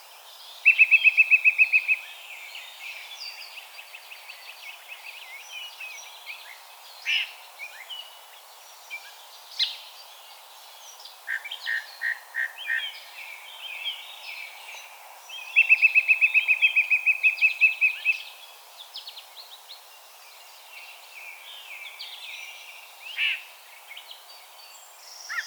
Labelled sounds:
Yellow-breasted Chat (Icteria virens)
- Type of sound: song